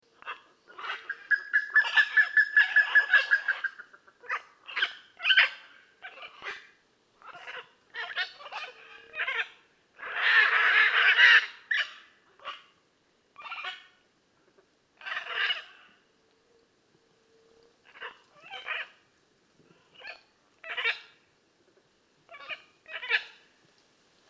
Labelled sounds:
Plumbeous Ibis (Theristicus caerulescens)
- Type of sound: call
- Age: adult
- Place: Barba Azul Nature Reserve, Beni, Bolivia
- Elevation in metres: 150
- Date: 2021-11-16 08:33
- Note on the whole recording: perched bird, calling every minute or two, at the start, 2:57, 4:32, 5:29; Buff-necked with single calls and a series on taking off at 4:02